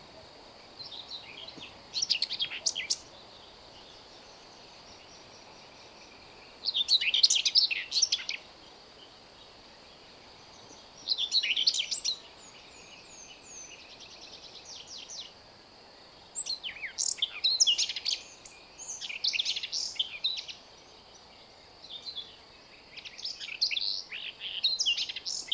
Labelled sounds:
Common Whitethroat (Curruca communis)